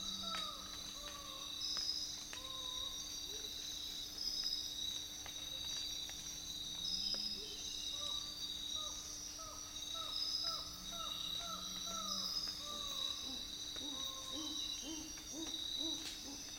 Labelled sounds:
Slaty-backed Forest Falcon (Micrastur mirandollei)
- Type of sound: song